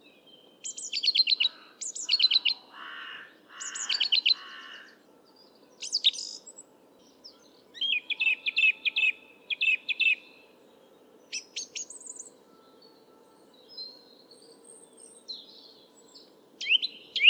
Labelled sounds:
Song Thrush (Turdus philomelos)
- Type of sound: song